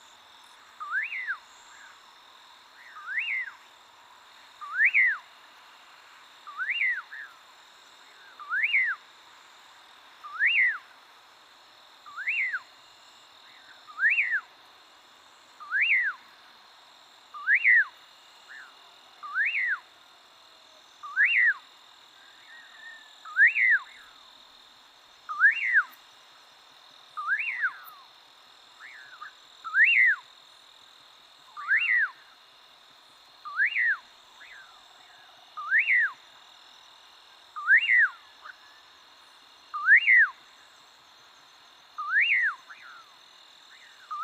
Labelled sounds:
Pauraque (Nyctidromus albicollis)
- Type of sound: song